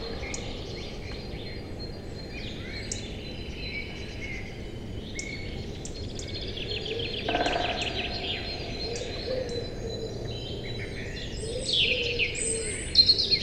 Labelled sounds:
Great Spotted Woodpecker (Dendrocopos major)
- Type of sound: drumming